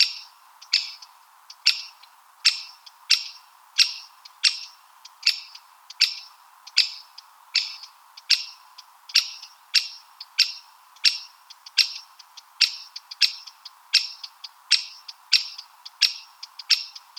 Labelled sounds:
Great Spotted Woodpecker (Dendrocopos major)
- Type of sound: alarm call